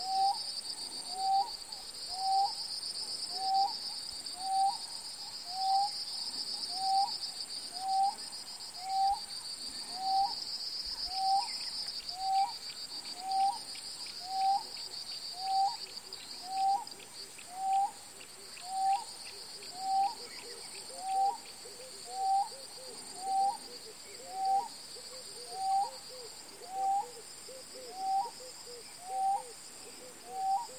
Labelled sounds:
Red-chested Flufftail (Sarothrura rufa)
- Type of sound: call